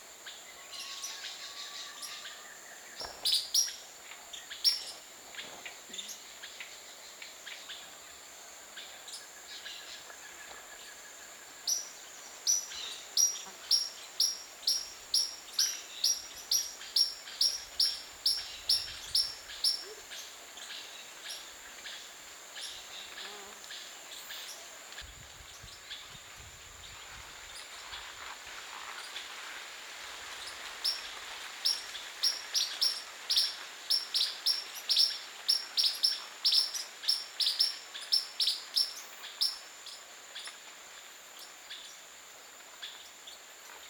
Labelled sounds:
Spotted Tody-Flycatcher (Todirostrum maculatum)
- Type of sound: call, song
- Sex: female, male
- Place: Bella Flor (near Puerto Rico), Manuripi, Pando Department, Bolivia
- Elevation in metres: 180
- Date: 2021-10-19 15:10